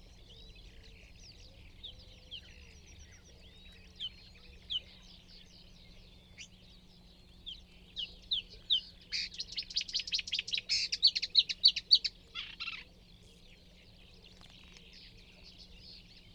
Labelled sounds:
Marsh Warbler (Acrocephalus palustris)
- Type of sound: song